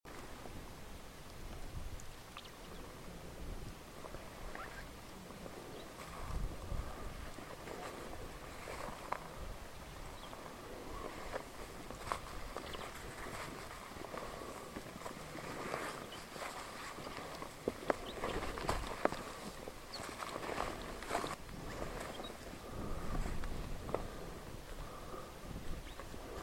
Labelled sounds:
Somali Starling (Onychognathus blythii)
- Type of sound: call
- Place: Dixcem Plateau, Yemen
- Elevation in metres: 240
- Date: 2014-01-02 10:30
- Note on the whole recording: Two birds calling amongst scrub in the rocks